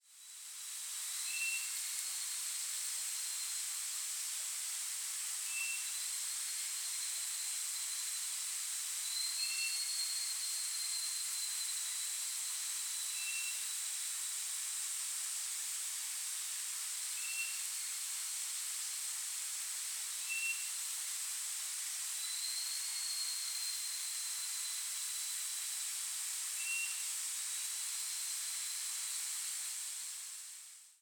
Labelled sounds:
Short-tailed Scimitar Babbler (Napothera danjoui)
- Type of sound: song
- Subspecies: parvirostris
- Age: adult
- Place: Bach Ma National Park, Vietnam
- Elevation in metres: 1000
- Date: 2022-06-03 11:30